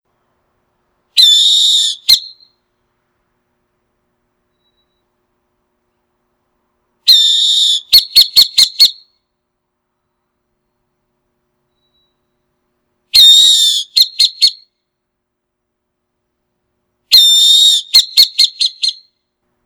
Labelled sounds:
Burrowing Owl (Athene cunicularia)
- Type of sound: alarm call, song
- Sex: male
- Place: Bauru, Bauru, São Paulo, Brazil
- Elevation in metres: 600
- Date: 2015-03-16 08:54